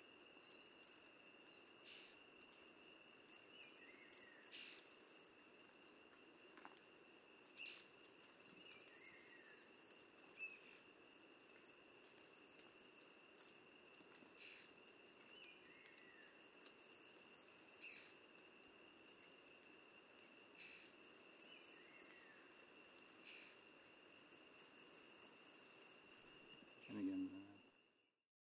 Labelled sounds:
Pectoral Sparrow (Arremon taciturnus)
- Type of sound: song